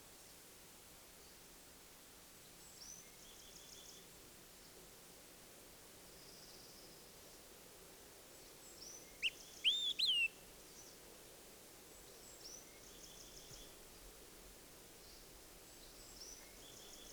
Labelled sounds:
Olive-sided Flycatcher (Contopus cooperi)
- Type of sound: song